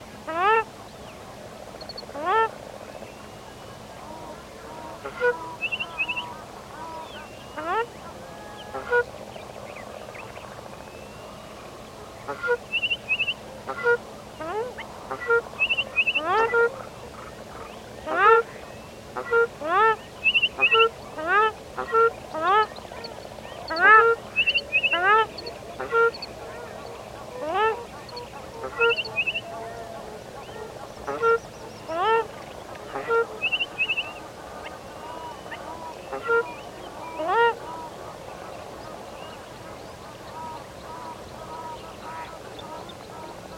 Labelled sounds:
South African Shelduck (Tadorna cana)
- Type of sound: call
- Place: Emthanjeni Local Municipality, Bo-Karoo, Northern Cape, South Africa
- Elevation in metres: 1300
- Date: 2020-10-15 05:30